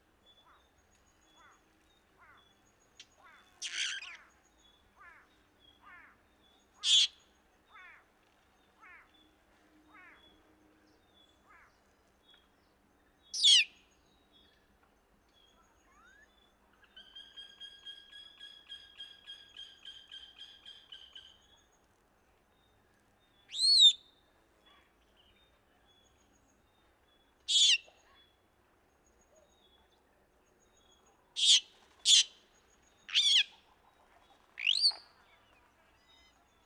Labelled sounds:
Red-bellied Parrot (Poicephalus rufiventris)
- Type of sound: call